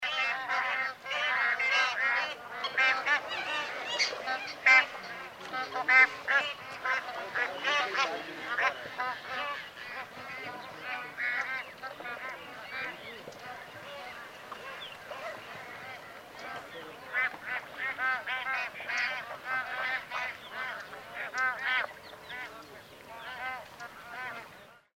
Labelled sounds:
Bar-headed Goose (Anser indicus)
- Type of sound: call
- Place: Keoladeo National Park, Bharatpur, Rajasthan, India
- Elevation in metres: 170
- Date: 2019-02-19 11:00
- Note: Calls of a small group in flight